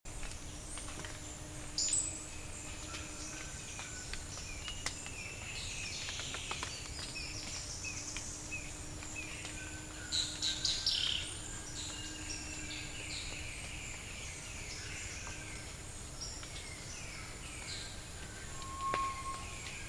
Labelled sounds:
Golden-headed Manakin (Ceratopipra erythrocephala)